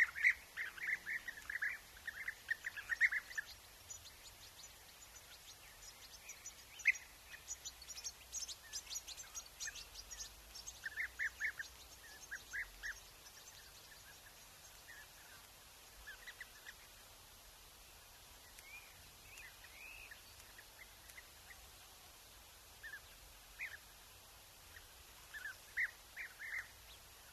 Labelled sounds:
European Bee-eater (Merops apiaster)